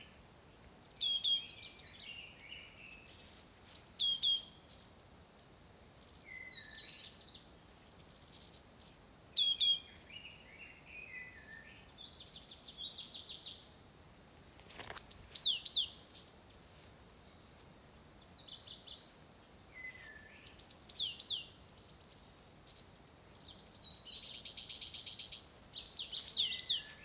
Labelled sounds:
Green-backed Tit (Parus monticolus)
- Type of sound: alarm call, call
- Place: Dashiba, Longcanggou, Ya'an, Sichuan, China
- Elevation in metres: 1500
- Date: 2022-06-10 11:02